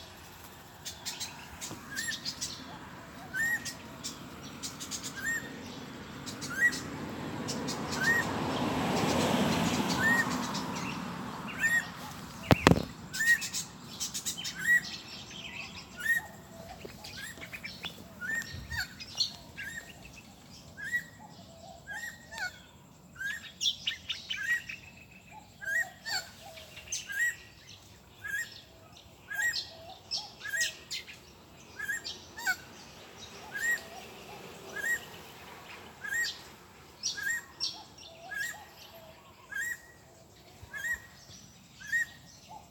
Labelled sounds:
Helmeted Friarbird (Philemon buceroides)
- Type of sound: call
- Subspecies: gordoni
- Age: adult
- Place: Nightcliff, Darwin Municipality, Northern Territory, Australia
- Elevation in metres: 10
- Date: 2021-12-16 06:14
- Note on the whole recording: calls from two foraging birds, one being occasionally fed by the other; repetitive note (usually modulating, but given as single note at 1:42 - 1:44) appears to be begging; and second bird responds at 1:00, 1:07 and 1:17